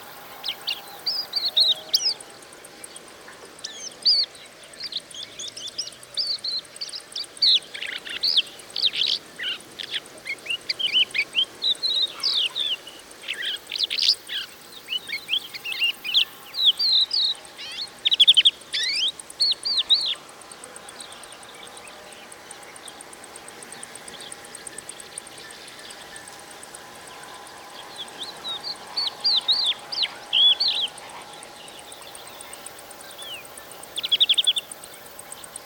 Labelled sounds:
Crested Lark (Galerida cristata)
- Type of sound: song